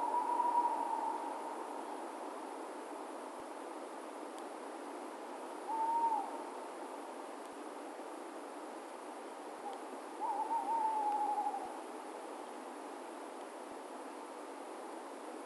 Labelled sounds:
Tawny Owl (Strix aluco)